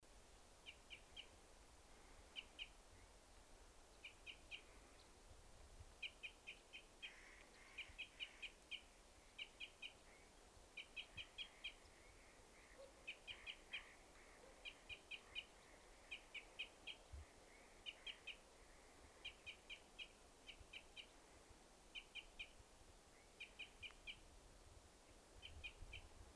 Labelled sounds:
Red Crossbill (Loxia curvirostra)
- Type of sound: call
- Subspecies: curvirostra
- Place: above Marlstein, Faltegartenköpfl, Stubaier Alpen, Tirol, Austria
- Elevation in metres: 1880
- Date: 2011-02-24 13:56
- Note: 'kep'-call adult at some distance; probably different bird as previous recordings